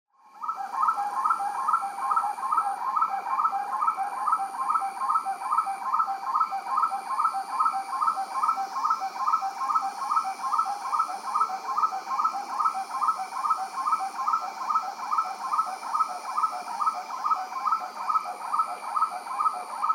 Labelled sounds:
Spot-winged Wood Quail (Odontophorus capueira)
- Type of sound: song
- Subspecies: capueira
- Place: Monteiro Lobato, São Paulo, Brazil
- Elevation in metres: 1400
- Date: 2012-04-30 19:00